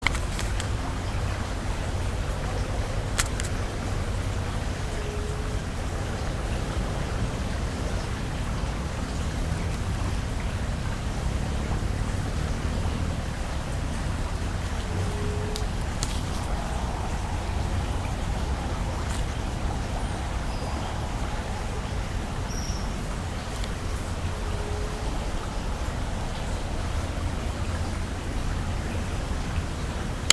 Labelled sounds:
White-tipped Dove (Leptotila verreauxi)
- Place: Iporá, State of Goiás, Brazil
- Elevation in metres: 600
- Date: 2022-06-24 8:25